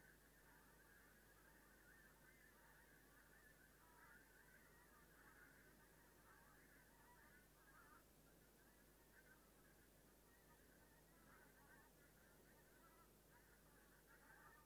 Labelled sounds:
Pink-footed Goose (Anser brachyrhynchus)
- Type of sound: nocturnal flight call